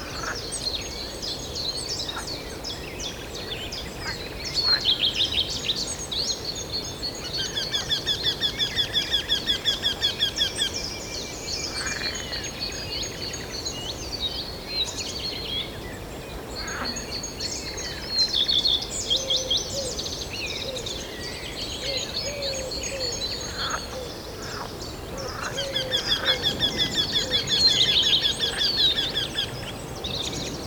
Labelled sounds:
Eurasian Wryneck (Jynx torquilla)
- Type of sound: song